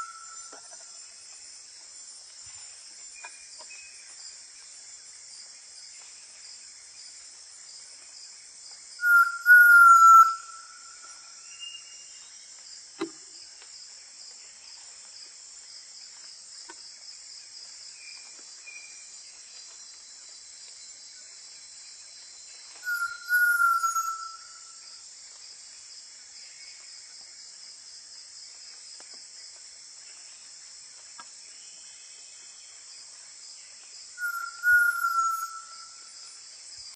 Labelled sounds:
Ochre-striped Antpitta (Grallaria dignissima)
- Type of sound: song